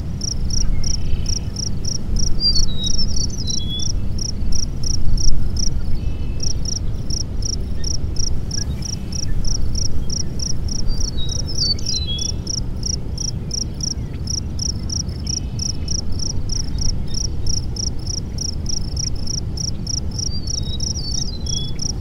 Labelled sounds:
Eastern Meadowlark (Sturnella magna)
- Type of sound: song